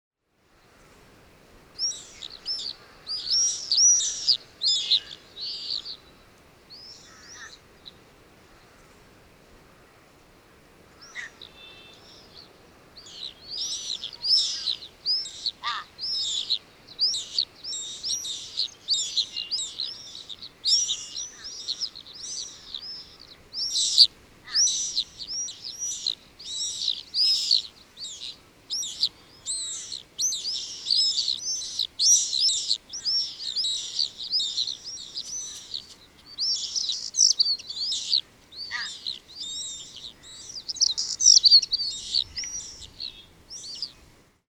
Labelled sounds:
Common Swift (Apus apus)
- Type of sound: call
- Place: Lidder Valley, Aru to Lidderwat, Jammu and Kashmir, India
- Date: 2019-06-24 10:28